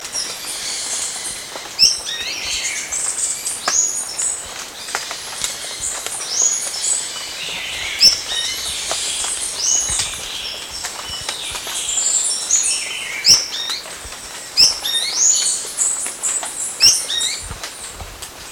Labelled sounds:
Stripe-breasted Spinetail (Synallaxis cinnamomea)
- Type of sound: song
- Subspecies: pariae
- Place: Paria peninsula hills, Sucre, Venezuela
- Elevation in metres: 600
- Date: 1994-04-01
- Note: ID certainty 100%. (Archiv. tape 9 side A track 23 seq. A)